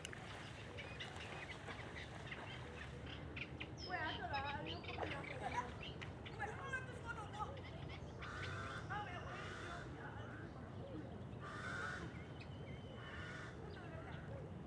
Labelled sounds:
Eurasian Reed Warbler (Acrocephalus scirpaceus)
- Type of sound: song
- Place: Nature trail (near Serrekunda), Kanifing Municipal Council, Kanifing, Gambia
- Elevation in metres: 0
- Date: 2023-02-12 10:00